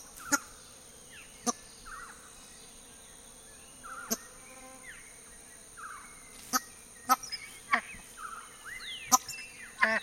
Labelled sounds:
Ocellated Turkey (Meleagris ocellata)
- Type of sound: call